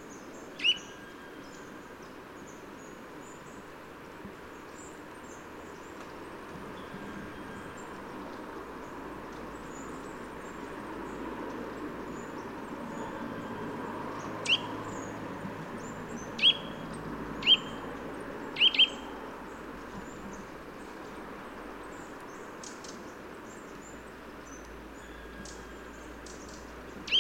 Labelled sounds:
Eurasian Nuthatch (Sitta europaea)
- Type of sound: song